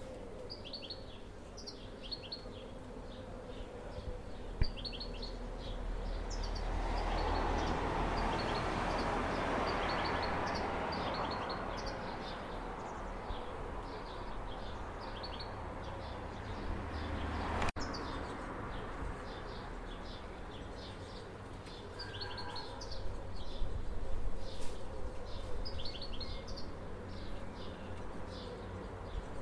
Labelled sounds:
European Goldfinch (Carduelis carduelis)
- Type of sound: song